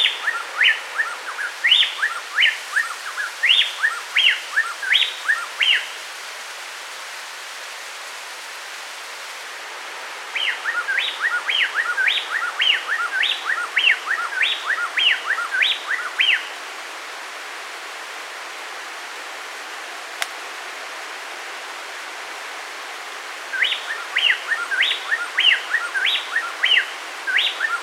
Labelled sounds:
Plain-tailed Wren (Pheugopedius euophrys)
- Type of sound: song